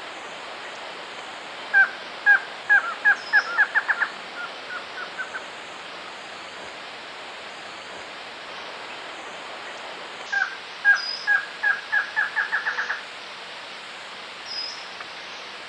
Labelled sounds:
Northern Slaty Antshrike (Thamnophilus punctatus)
- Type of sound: song